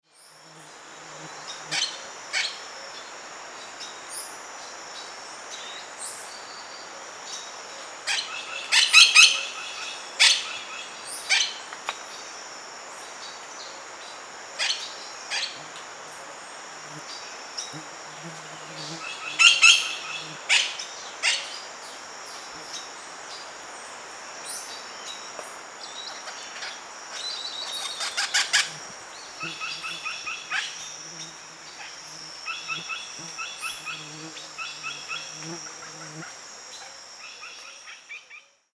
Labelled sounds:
Dusky Parrot (Pionus fuscus)
- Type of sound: call
- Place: Roura, Cacao, bourg, French Guiana
- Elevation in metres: 50
- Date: 2010-07-08